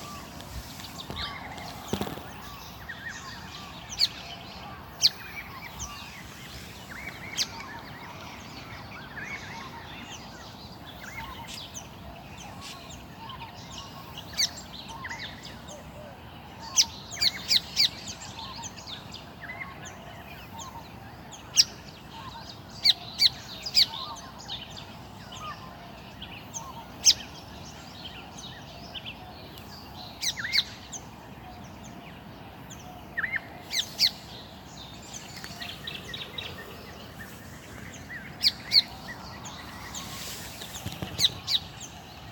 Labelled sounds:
White-throated Honeyeater (Melithreptus albogularis)
- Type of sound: song
- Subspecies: albogularis
- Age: adult
- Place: Charles Darwin University, Darwin Municipality, Northern Territory, Australia
- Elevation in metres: 10
- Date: 2021-07-01 07:30
- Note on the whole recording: high-pitched calls made from foraging individuals